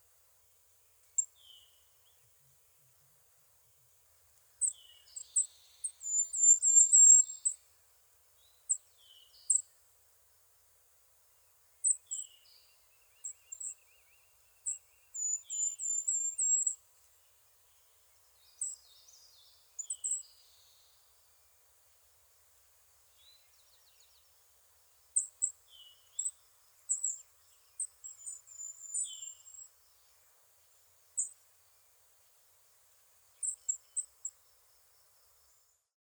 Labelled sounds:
Golden-crowned Kinglet (Regulus satrapa)